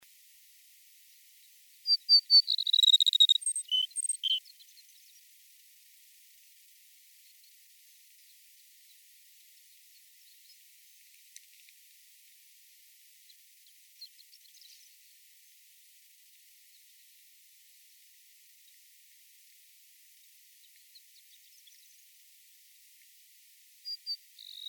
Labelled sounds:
Cassin's Sparrow (Peucaea cassinii)
- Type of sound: song
- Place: Mojave National Preserve (near ESSEX), San Bernardino, California, United States
- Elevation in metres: 1100
- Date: 1993-05-16